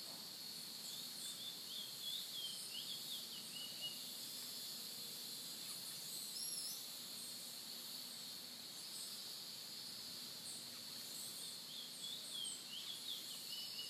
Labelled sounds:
Chestnut-bellied Seed Finch (Sporophila angolensis)
- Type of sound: song